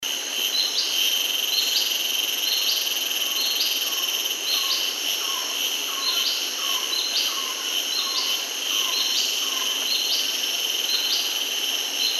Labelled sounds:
Violet Cuckoo (Chrysococcyx xanthorhynchus)
- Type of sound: song
- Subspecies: xanthorhynchus
- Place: Kubah National Park, waterfall trail, Sarawak, Malaysia
- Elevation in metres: 340
- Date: 2014-02-18 10:18
- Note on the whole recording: This bird was perched high in the canopy rather than flying